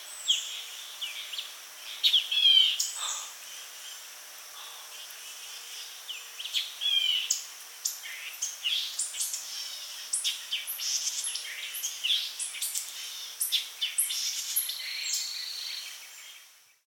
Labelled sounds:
White-eyed Vireo (Vireo griseus)
- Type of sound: song